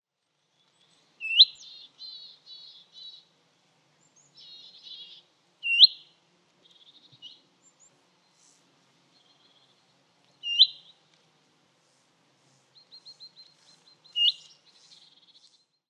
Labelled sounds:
Willow Warbler (Phylloscopus trochilus)
- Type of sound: call
- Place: Hössjö, Umeå, Västerbottens län, Sweden
- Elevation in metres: 80
- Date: 2023-07-30 08:30